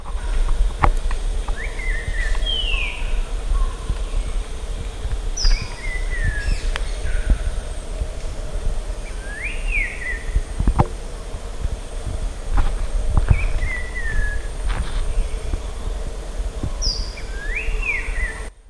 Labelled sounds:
Slate-colored Grosbeak (Saltator grossus)
- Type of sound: call, song
- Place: Acailandia, Maranhao state, Brazil
- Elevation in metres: 150
- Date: 2013-10-10 12:00